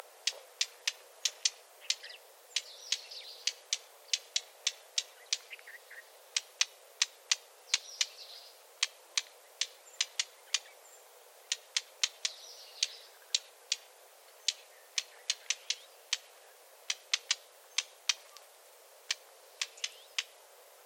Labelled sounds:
Sykes's Warbler (Iduna rama)
- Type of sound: call
- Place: Nakhatrana Nana, Kutch, Gujarat, India
- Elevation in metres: 170
- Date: 2019-01-06 08:00